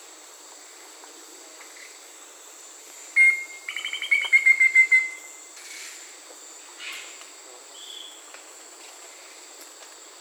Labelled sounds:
Black-faced Antthrush (Formicarius analis)
- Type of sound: song